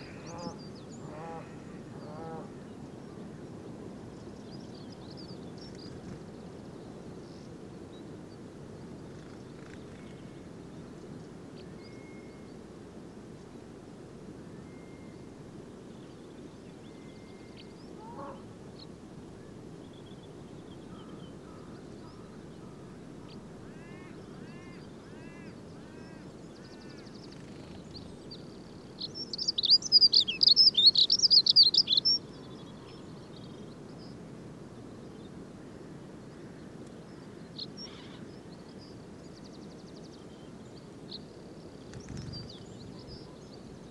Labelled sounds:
Dunnock (Prunella modularis)
- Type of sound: song